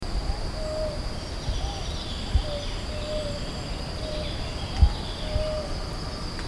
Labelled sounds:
Grey-cheeked Green Pigeon (Treron griseicauda)
- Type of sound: song
- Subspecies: griseicauda
- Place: Bali Botanical Gardens, Candikuning, Bali, Indonesia
- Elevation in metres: 1300
- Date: 2015-09-28 09:00